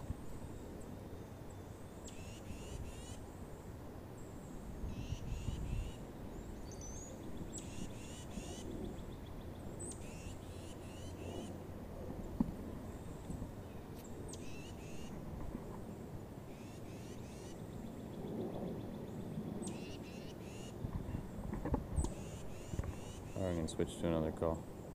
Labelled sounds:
Tufted Titmouse (Baeolophus bicolor)